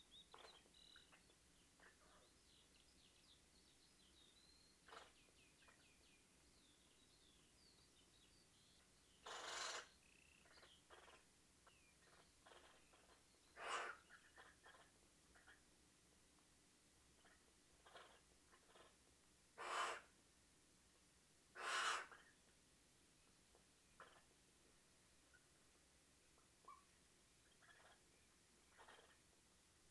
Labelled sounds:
Western Barn Owl (Tyto alba)